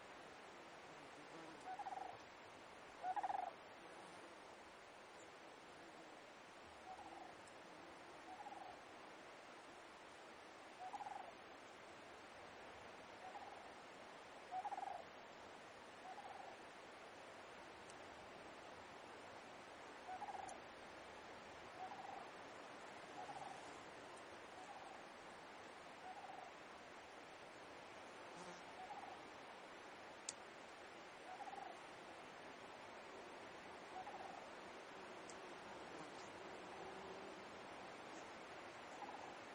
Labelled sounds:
Sandhill Crane (Antigone canadensis)
- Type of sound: call